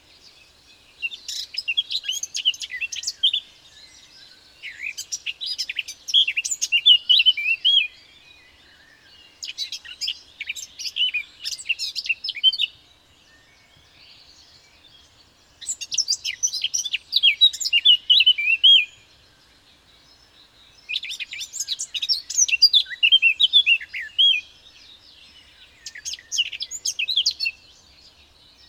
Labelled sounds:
Eurasian Blackcap (Sylvia atricapilla)
- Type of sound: song